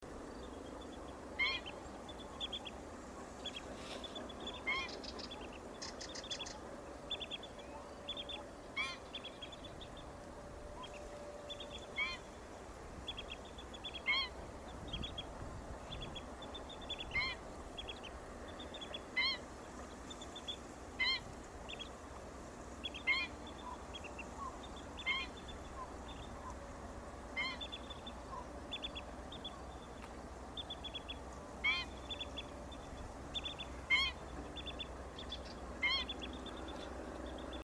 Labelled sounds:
Black-winged Stilt (Himantopus himantopus)
- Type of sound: call
- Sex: female
- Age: juvenile
- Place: Ria de Alvor, Mexilhoeira Grande, Portimão, Faro, Portugal
- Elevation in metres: 0
- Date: 2018-08-24 08:08